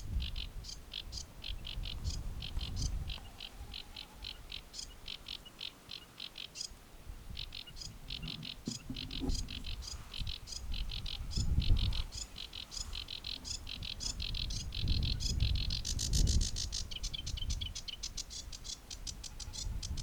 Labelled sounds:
Sedge Warbler (Acrocephalus schoenobaenus)
- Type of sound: song